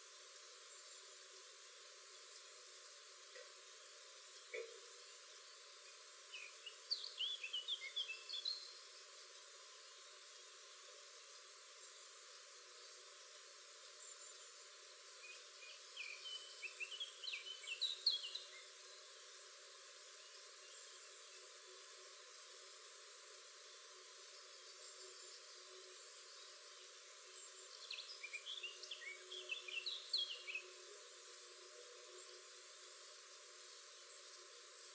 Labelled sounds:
Eurasian Blackcap (Sylvia atricapilla)
- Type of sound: song